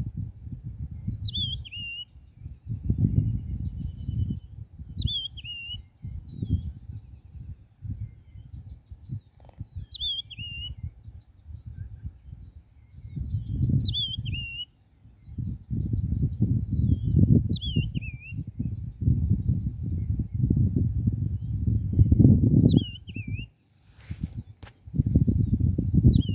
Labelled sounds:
Rufous-naped Lark (Mirafra africana)
- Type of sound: call